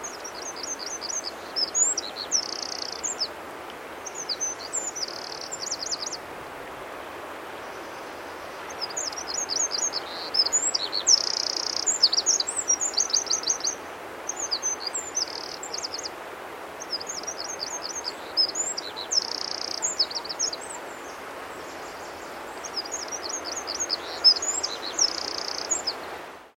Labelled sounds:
Eurasian Wren (Troglodytes troglodytes)